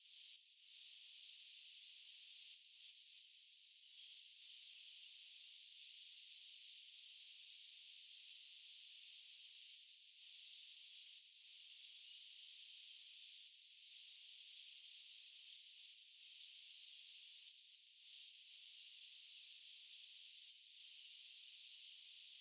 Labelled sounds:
European Robin (Erithacus rubecula)
- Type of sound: call